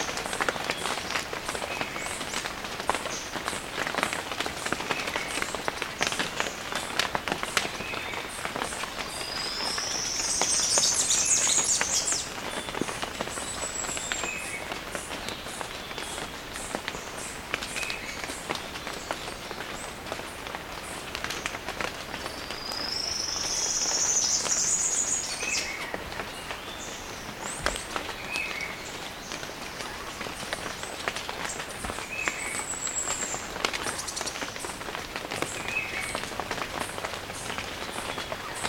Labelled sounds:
Three-striped Warbler (Basileuterus tristriatus)